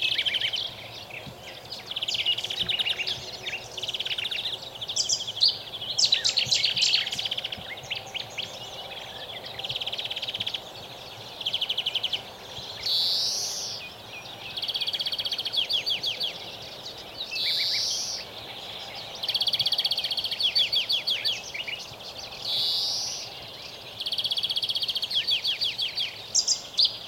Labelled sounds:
European Greenfinch (Chloris chloris)